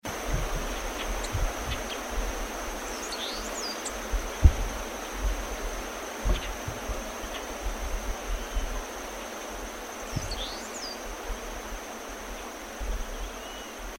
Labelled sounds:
Saffron-cowled Blackbird (Xanthopsar flavus)
- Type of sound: song
- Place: Bozano, Rio Grande do Sul, Brazil
- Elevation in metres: 380
- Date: 2011-03-31 17:00